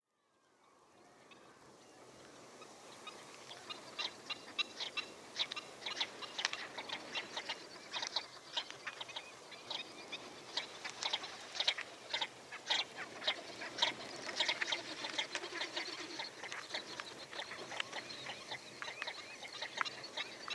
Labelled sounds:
Northern Shoveler (Spatula clypeata)
- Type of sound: flight call
- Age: adult
- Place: Arrondissement des Sables-d'Olonne (near La Barre-de-Monts), Vendée, Pays de la Loire, Lim80, France
- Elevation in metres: 0
- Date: 2021-04-18 18:30
- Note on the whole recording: Tascam DR05X - Dodotronic parabole microphone HiSound - Stéréo (capteur AOM5024). Four males behind a female